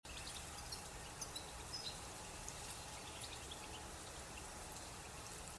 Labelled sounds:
European Goldfinch (Carduelis carduelis)
- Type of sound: song
- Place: PN Ria Formosa--salinas do Ramalhete, Portugal
- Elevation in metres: 0
- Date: 2022-08-26 13:50